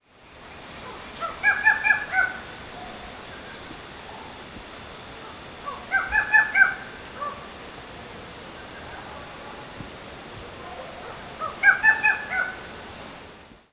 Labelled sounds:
Lined Forest Falcon (Micrastur gilvicollis)
- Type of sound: duet, song
- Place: Brownsberg, Suriname
- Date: 2023-03-04 12:00